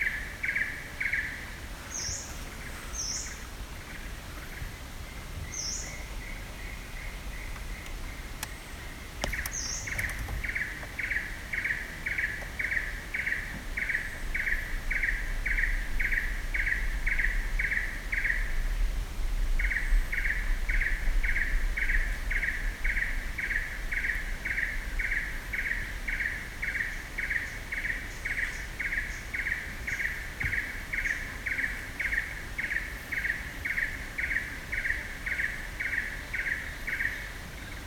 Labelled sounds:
Blue-eared Barbet (Psilopogon duvaucelii)
- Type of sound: song